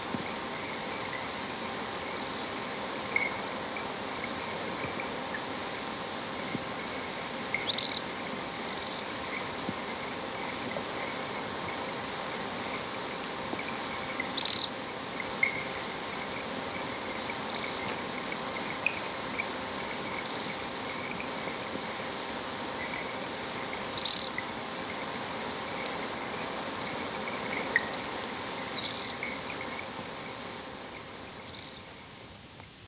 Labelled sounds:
Agile Tit-Tyrant (Uromyias agilis)
- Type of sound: call